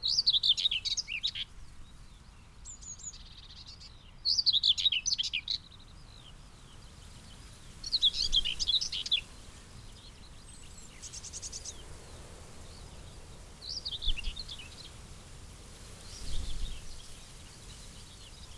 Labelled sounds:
Common Whitethroat (Curruca communis)
- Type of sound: song